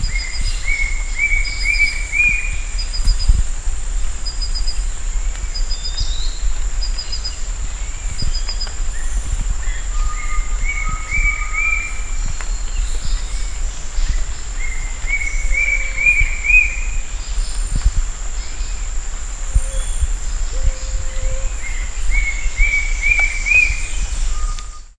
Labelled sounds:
Bright-rumped Attila (Attila spadiceus)
- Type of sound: Song